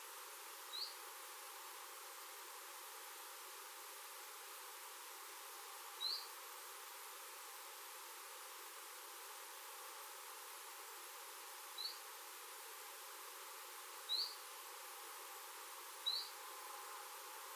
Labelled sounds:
Common Chiffchaff (Phylloscopus collybita)
- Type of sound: call
- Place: Bobingen / Schwettinger -in Bayern, Germany
- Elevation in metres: 516
- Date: 2018-07-11